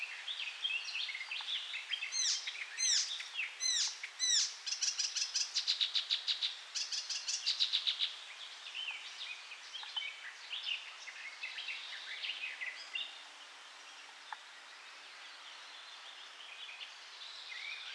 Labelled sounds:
Icterine Warbler (Hippolais icterina)
- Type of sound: song
- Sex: male
- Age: adult
- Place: Brücke bei Criewen, Germany
- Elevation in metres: 0
- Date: 2023-05-26 11:39